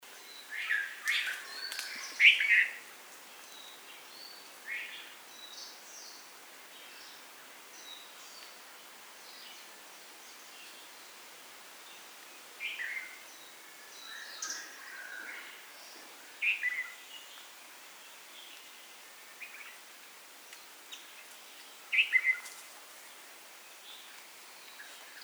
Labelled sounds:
Red-vented Bulbul (Pycnonotus cafer)
- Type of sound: call
- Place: Aiea RIdge Oahu Hawaii, United States
- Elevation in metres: 360
- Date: 2016-03-31 10:00
- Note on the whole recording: NTwo natural calls from unseen bird in canopy of mostly-exotic forest on ridge, flying off at end